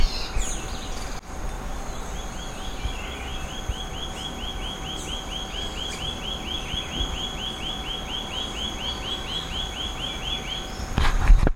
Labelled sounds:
Grey-chested Greenlet (Hylophilus semicinereus)
- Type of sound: song
- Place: Manaus, Amazonas, Brazil
- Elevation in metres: 130
- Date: 2014-03-10 14:00